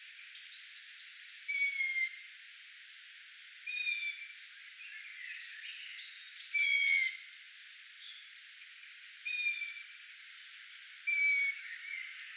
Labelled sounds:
Long-eared Owl (Asio otus)
- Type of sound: begging call